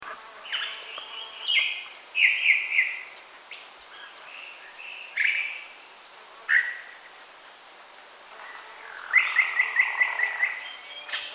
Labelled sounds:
Black Thrush (Turdus infuscatus)
- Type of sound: song
- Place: west of San Cristóbal de las Casas, Chiapas, Mexico
- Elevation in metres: 2600
- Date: 2015-03-18 13:25